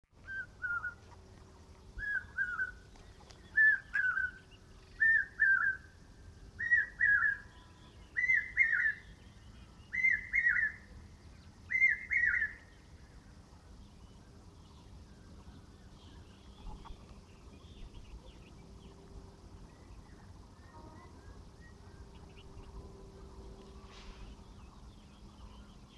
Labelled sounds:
Large Hawk-Cuckoo (Hierococcyx sparverioides)
- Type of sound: call, song
- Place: Shanti Stupa, Pokhara, Nepal
- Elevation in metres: 1200
- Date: 2017-04-09 06:53